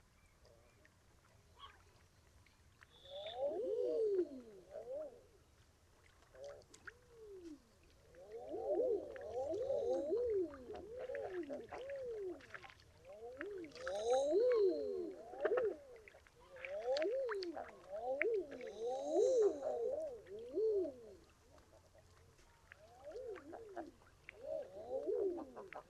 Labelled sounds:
Common Eider (Somateria mollissima)